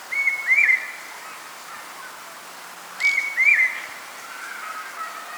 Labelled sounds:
Large Hawk-Cuckoo (Hierococcyx sparverioides)
- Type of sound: song
- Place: Tambon Ban Luang, Amphoe Chom Thong, Chang Wat Chiang Mai, Thailand
- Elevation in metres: 1300
- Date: 1986-01-23 18:30